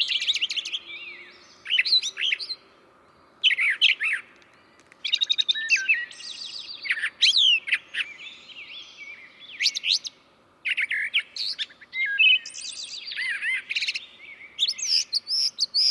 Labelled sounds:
Brown Thrasher (Toxostoma rufum)